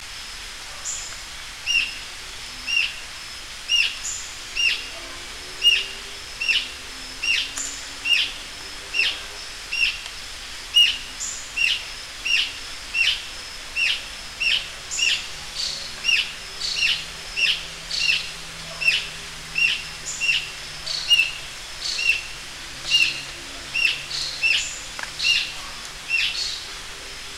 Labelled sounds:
White-browed Antbird (Myrmoborus leucophrys)
- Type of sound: call
- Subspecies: erythrophrys
- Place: Obra la Toma, Tachira, Venezuela
- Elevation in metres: 1100
- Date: 2000-08-02 10:00
- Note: ID certainty 100%. (Archiv. tape 115 side A track 16 seq. A)